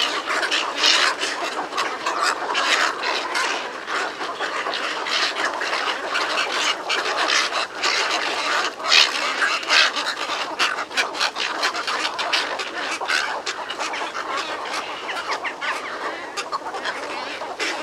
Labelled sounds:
Western Cattle Egret (Bubulcus ibis)